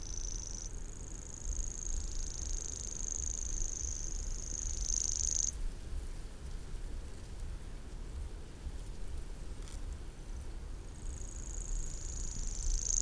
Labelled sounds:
Common Grasshopper Warbler (Locustella naevia)
- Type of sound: song
- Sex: male
- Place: Dervaig, Argyll and Bute, Scotland, United Kingdom
- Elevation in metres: 0
- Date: 2011-04-11 21:56
- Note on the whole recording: Grasshopper warbler song ... not filtered ... parabolic ... windy